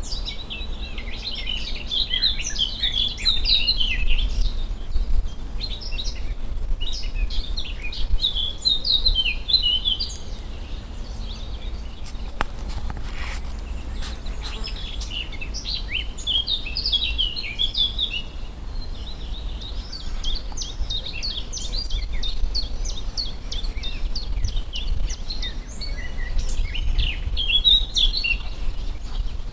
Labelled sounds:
Eurasian Blackcap (Sylvia atricapilla)
- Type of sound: song